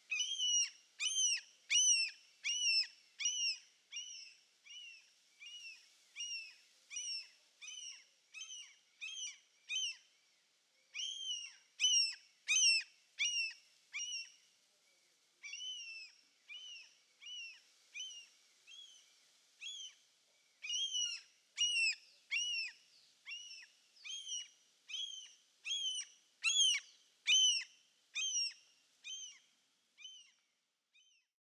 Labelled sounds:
Common Gull (Larus canus)